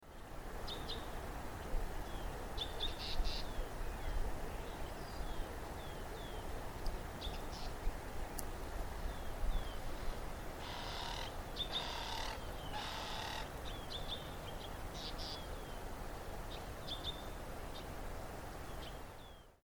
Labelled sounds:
Southern Black Tit (Melaniparus niger)
- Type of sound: call
- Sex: female, male
- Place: Mbabane, Swaziland
- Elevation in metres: 1250
- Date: 2010-06-12 07:45
- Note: Calls by pair